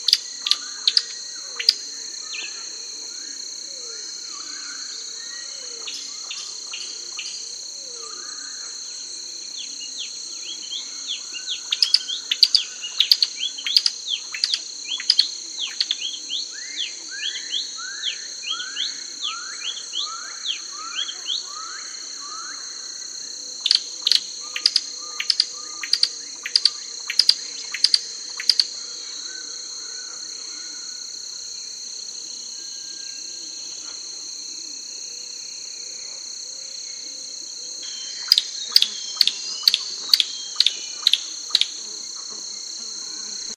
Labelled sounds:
Lowland Peltops (Peltops blainvillii)
- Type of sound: call